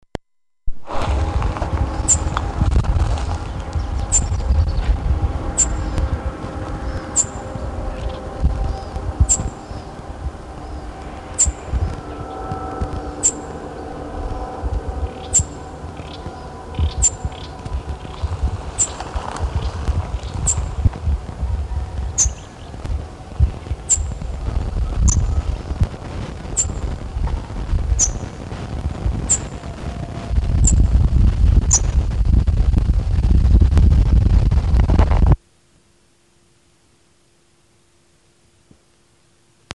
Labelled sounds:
Buff-bridled Inca Finch (Incaspiza laeta)
- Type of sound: call, dawn calls
- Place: Peru San Marcos, Cajamarca, Peru
- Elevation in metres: 2300
- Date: 2008-07-18